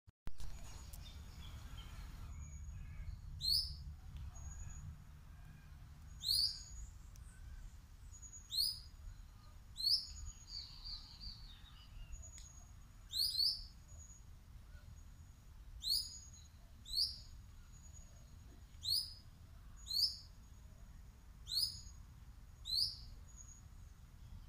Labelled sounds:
Yellow-olive Flatbill (Tolmomyias sulphurescens)
- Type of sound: song
- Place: Campo Grande, Campo Grande, Mato Grosso do Sul, Brazil
- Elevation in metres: 500
- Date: 2019-02-09 18:00